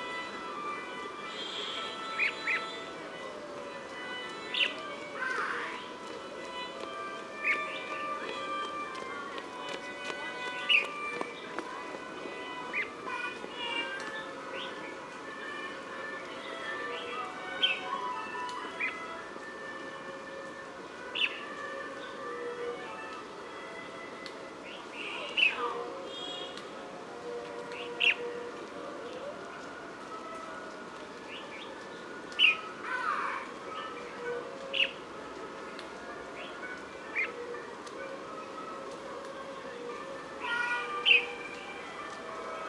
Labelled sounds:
Red-whiskered Bulbul (Pycnonotus jocosus)
- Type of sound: call